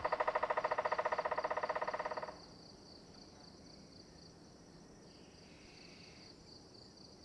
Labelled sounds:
Northern Sooty Woodpecker (Mulleripicus funebris)
- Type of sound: drumming
- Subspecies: funebris
- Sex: male
- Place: Near Subic Bay, Central Luzon, Philippines
- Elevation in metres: 70
- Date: 2015-01-14 06:30
- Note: This is NORTHERN SOOTY WOODPECKER Mulleripicus funebris, race/subspecies is the nominate funebris. This is now regarded as distinct from SOUTHERN Sooty Woodpecker Mulleripicus fuliginosus, but not yet 'split' on Xeno-Canto. The bird was on a roadside high snag in a semi-urban area adjacent to older growth forest